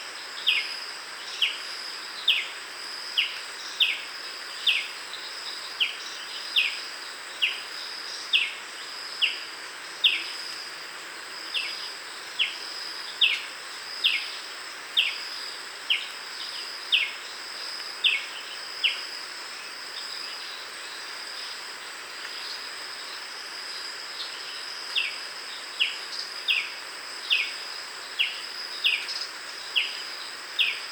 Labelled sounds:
Ruby-crowned Tanager (Tachyphonus coronatus)
- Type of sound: song